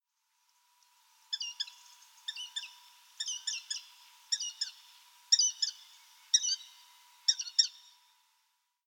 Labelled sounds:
Eurasian Hobby (Falco subbuteo)
- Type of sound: nocturnal flight call
- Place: Cassen, Landes, Nouvelle-Aquitaine, France
- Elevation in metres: 50
- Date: 2020-09-01 06:54